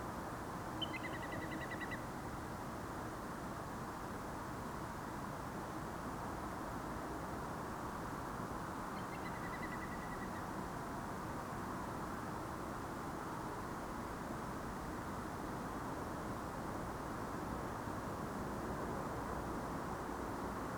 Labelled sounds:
Little Grebe (Tachybaptus ruficollis)
- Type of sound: nocturnal flight call